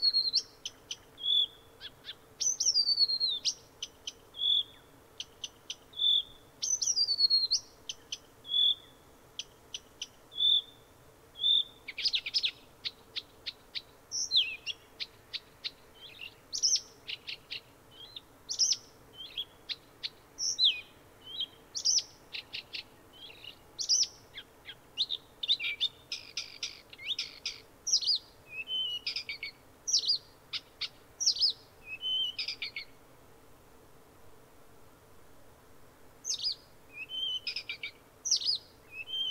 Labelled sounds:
Blyth's Reed Warbler (Acrocephalus dumetorum)